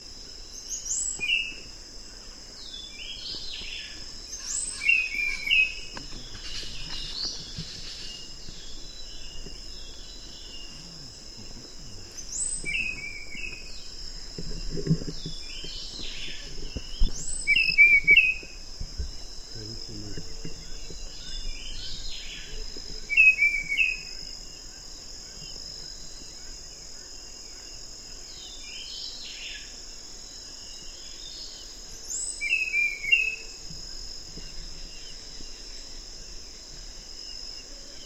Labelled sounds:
White-breasted Wood Wren (Henicorhina leucosticta)
- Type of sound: song
- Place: Mecayapan, Veracruz, Mexico
- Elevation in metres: 550
- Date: 2017-06-28 09:00
- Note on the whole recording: wildtronics mono amplified DR05 Evergreen forest. around 1000 masl the unknown song., any kind of Habia??